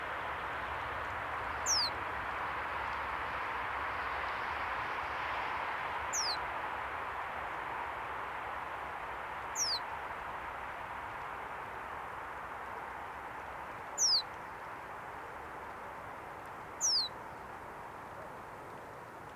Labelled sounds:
Common Reed Bunting (Emberiza schoeniclus)
- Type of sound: call
- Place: Gmina Rydzyna (near Kłoda), leszczyński, Wielkopolskie, Poland
- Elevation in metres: 80
- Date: 2021-12-12 12:45
- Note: Small gravel pit. Bird calling from short herbaceous plants. Recorder Zoom H5 + Sennheiser MKE 600. No edit